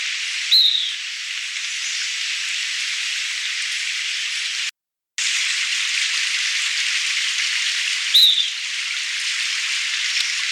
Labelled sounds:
Grey-breasted Flycatcher (Lathrotriccus griseipectus)
- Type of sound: call
- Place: Ayampe, Manabi, Ecuador
- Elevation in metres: 220
- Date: 1998-04-12 00:00